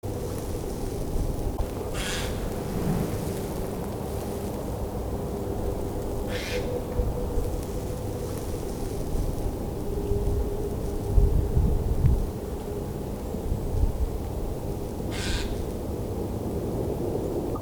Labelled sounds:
Eurasian Jay (Garrulus glandarius)
- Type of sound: call
- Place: Urzhumka, Zvenigovsky District, Mari El Republic, Russian Federation
- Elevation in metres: 60
- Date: 2014-02-15 10:00